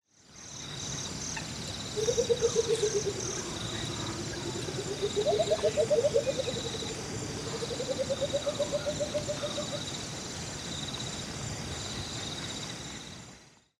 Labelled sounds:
Burchell's Coucal (Centropus burchellii)
- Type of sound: duet, song
- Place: Manyeleti Game Reserve, South Africa
- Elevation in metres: 360
- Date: 2023-08-31 17:00